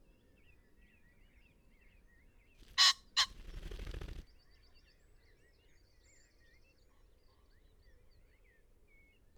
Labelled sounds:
Common Pheasant (Phasianus colchicus)
- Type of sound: call
- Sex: male
- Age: adult
- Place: Ryedale District (near Helperthorpe), North Yorkshire, England, United Kingdom
- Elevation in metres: 80
- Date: 2020-03-31 06:08
- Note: Pheasant call ... dpa 4060s in parabolic to MixPre3 ... not filtered ... background noise